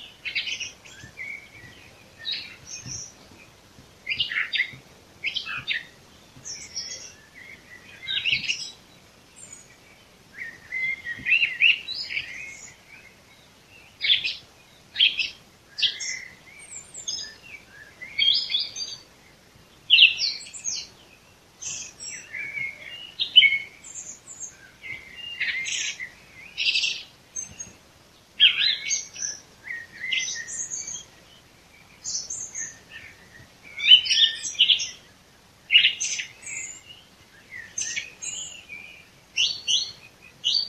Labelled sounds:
Song Thrush (Turdus philomelos)